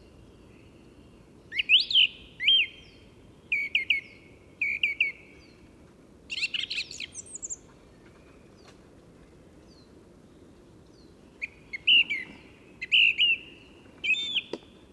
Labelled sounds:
Song Thrush (Turdus philomelos)
- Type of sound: song